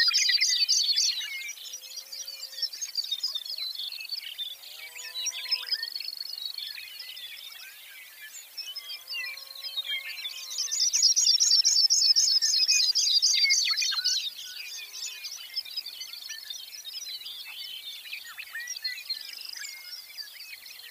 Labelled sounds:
Sprague's Pipit (Anthus spragueii)
- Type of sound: flight song